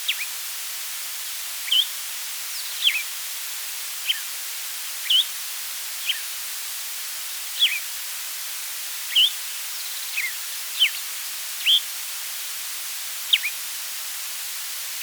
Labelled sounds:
Grey Vireo (Vireo vicinior)
- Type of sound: song
- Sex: male
- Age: adult
- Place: Cucomungo Canyon, Inyo County, California, United States
- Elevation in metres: 1800
- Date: 2022-06-06 07:30
- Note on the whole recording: Audio-technica ATR 6550 mic Tascam Dr-05 Audacity